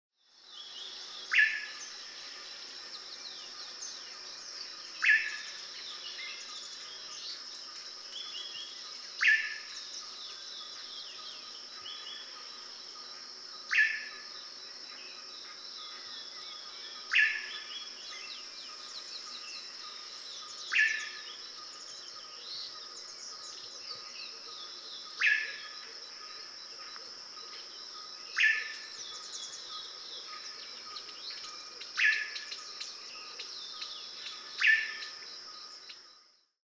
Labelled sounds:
Common Square-tailed Drongo (Dicrurus ludwigii)